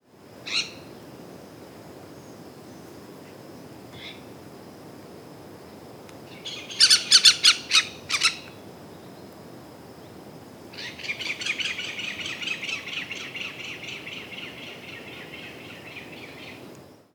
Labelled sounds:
Great Spotted Cuckoo (Clamator glandarius)
- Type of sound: flight call, song
- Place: Lagoa da Aldeia Nova, Vila Real de Santo António, Faro, Portugal
- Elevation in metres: 0
- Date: 2021-03-29 17:51